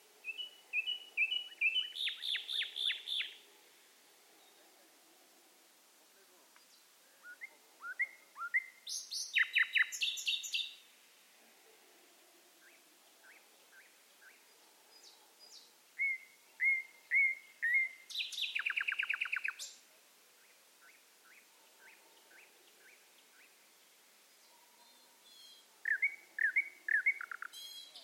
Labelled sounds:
Common Nightingale (Luscinia megarhynchos)
- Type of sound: song